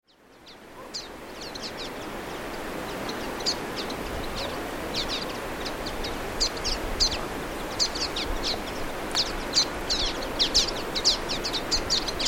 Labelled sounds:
Common Waxbill (Estrilda astrild)
- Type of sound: call, flight call
- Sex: female, male
- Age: adult, juvenile
- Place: Rozos, San Tirso de Cando, Outes, A Coruña, Galicia, Spain
- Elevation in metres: 10
- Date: 2021-03-12 17:00
- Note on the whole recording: A flock of about 40 birds